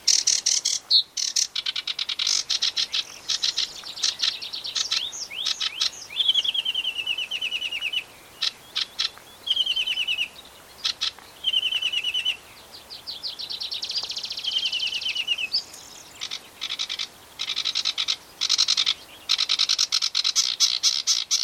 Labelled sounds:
Sedge Warbler (Acrocephalus schoenobaenus)
- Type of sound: song